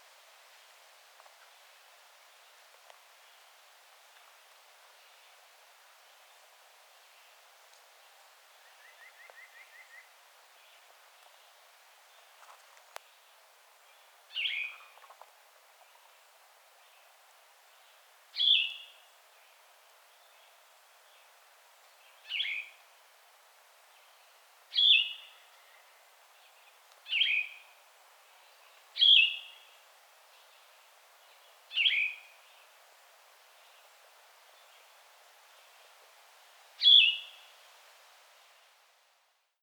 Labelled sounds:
Yellow-throated Vireo (Vireo flavifrons)
- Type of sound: song